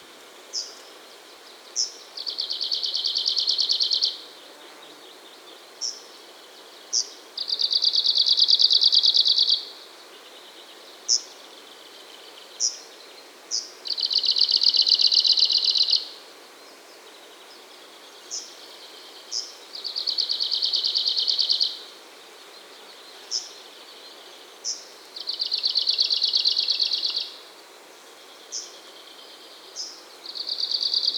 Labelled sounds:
Arctic Warbler (Phylloscopus borealis)
- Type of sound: call, song
- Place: Kabansky District, Buryatia, Russian Federation
- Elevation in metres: 440
- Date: 2019-06-26 05:00